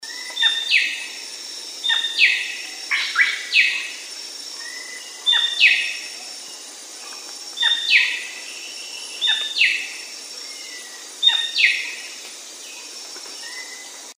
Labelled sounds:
Bronzed Drongo (Dicrurus aeneus)
- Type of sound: call
- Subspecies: malayensis
- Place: Borneo Rainforest Lodge, Danum Valley, Sabah, Malaysia
- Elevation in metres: 150
- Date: 2008-06-23